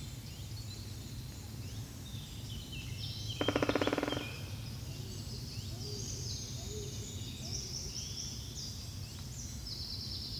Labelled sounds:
Great Spotted Woodpecker (Dendrocopos major)
- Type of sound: drumming